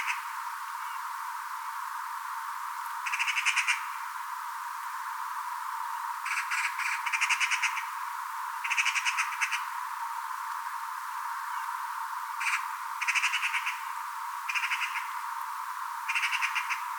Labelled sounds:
Eurasian Magpie (Pica pica)